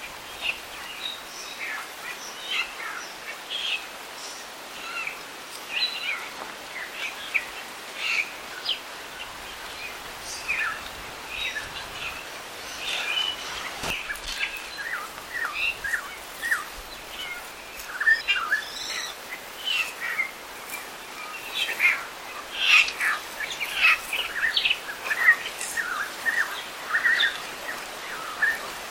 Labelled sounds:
Grey Friarbird (Philemon kisserensis)
- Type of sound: call